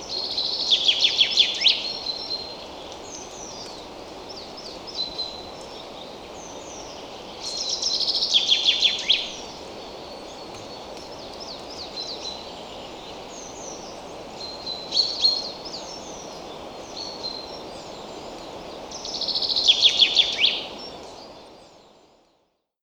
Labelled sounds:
Common Chaffinch (Fringilla coelebs)
- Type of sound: song